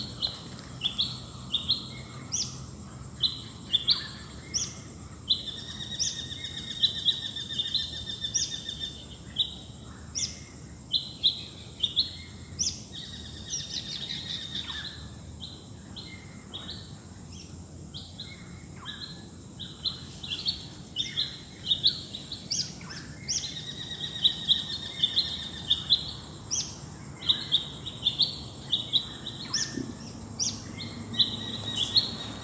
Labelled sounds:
White-throated Honeyeater (Melithreptus albogularis)
- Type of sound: dawn song
- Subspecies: albogularis
- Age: adult
- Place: Nightcliff, Darwin Municipality, Northern Territory, Australia
- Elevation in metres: 10
- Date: 2021-12-06 05:52
- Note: pre-dawn song (presumably of males, but birds not seen); recording is a bit echo-y as song if given from trees in middle of carpark and buildings; same bird as XC695583; for same song see also XC695580, XC695581, XC695584, XC695585, XC695586